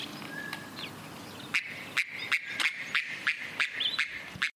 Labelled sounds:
African Darter (Anhinga rufa)
- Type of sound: call
- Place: Port Alfred, Western District, Eastern Cape, South Africa
- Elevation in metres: 20
- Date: 2016-07-09 16:00
- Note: Birds seen calling from a flowering Coral Tree beside a small dam of water